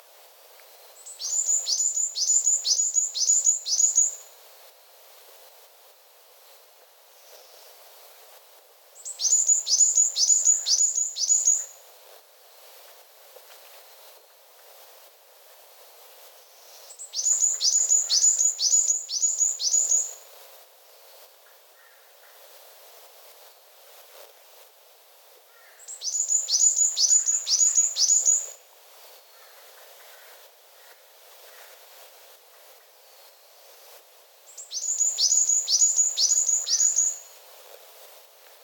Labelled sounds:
Varied Tit (Sittiparus varius)
- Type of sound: song
- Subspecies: amamii
- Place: Kunigami, Okinawa Prefecture, Japan
- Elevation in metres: 280
- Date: 2019-12-19 16:00